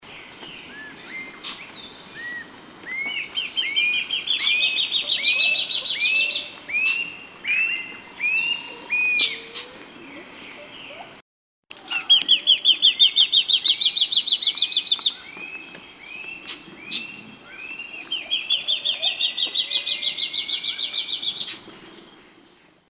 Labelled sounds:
Rufous Gnateater (Conopophaga lineata)
- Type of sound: call, song
- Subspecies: vulgaris
- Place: Serra do Mar National Park - Santa Virginia - Sao Paulo State, Brazil
- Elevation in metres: 900
- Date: 2001-08-28 06:44
- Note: Rio Ipiranga trail. Montane forest. The pace of these songs is intermediate between the fast and slow songs of this subspecies